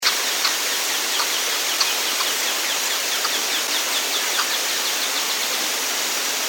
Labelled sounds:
Lesser Hornero (Furnarius minor)
- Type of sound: call
- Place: Rio Ucayali, about 60km N Pucallpa, Loreto/Ucayali dept, Peru
- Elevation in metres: 140
- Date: 1996-06-12 07:30
- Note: Natural vocalizations of an unseen bird on the mainland side of a sand spit in the Rio Ucayali. Previously identified as Muscisaxicola fluviatilis, but recent fieldwork has confirmed that this vocalization is, in fact, of Furnarius minor